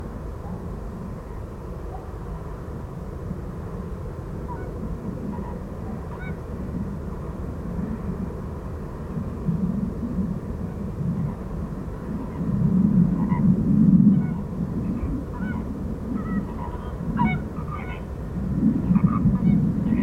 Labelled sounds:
Greater Flamingo (Phoenicopterus roseus)
- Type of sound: nocturnal flight call
- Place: Devesa de L'Albufera, Valencia, Spain
- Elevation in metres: 0
- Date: 2023-11-07 01:30